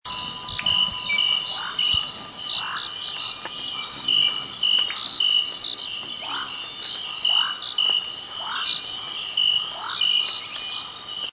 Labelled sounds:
Blackish Nightjar (Nyctipolus nigrescens)
- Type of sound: call
- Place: Novo Progresso, Pará, Brazil
- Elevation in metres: 100
- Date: 2008-08-26 06:15